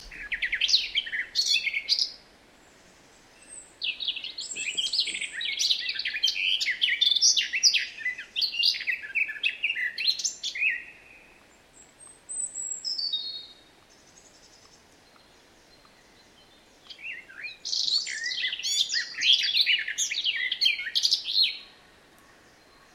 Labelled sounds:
Garden Warbler (Sylvia borin)
- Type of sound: song
- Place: Quinçay, Vienne, Nouvelle-Aquitaine, France
- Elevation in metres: 140
- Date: 2018-04-30 13:30
- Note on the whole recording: In a coppice at the edge of a mixed forest